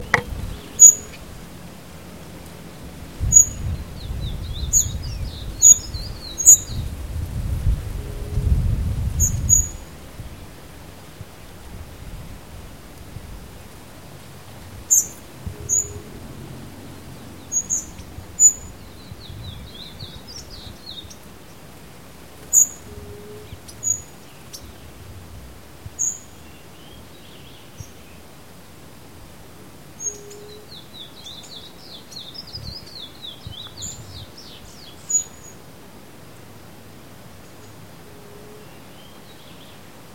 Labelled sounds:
Buff-throated Saltator (Saltator maximus)
- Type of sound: call
- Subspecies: maximus
- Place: La Mesa, Pinas, El Oro Province., Ecuador
- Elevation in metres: 1020
- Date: 2012-04-21 16:30